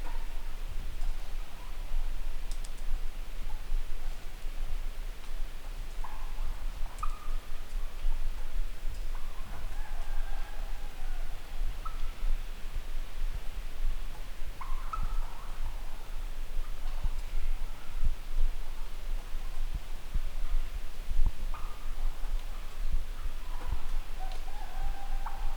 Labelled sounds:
Wild Turkey (Meleagris gallopavo)
- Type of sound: call